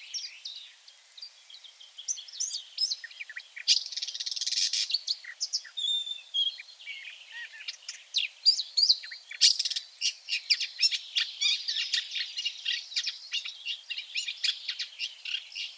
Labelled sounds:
Marsh Warbler (Acrocephalus palustris)